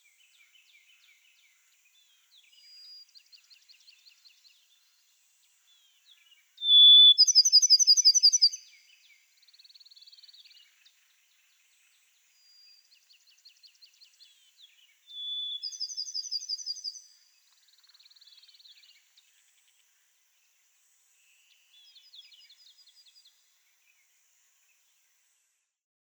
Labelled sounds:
Bachman's Sparrow (Peucaea aestivalis)
- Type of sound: song